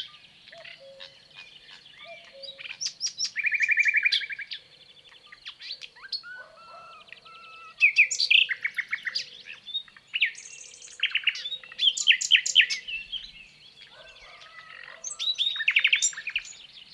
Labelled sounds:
Common Nightingale (Luscinia megarhynchos)
- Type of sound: song